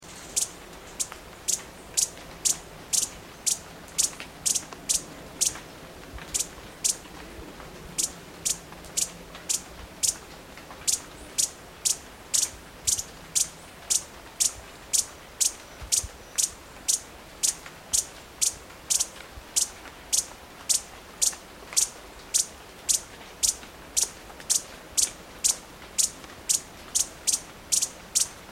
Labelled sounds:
Crowned Woodnymph (Thalurania colombica)
- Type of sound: call
- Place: Cerro Gaital, Cocle Province, Panama
- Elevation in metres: 1000
- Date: 2009-01-07 9:00
- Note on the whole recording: A perched female- rain noise in background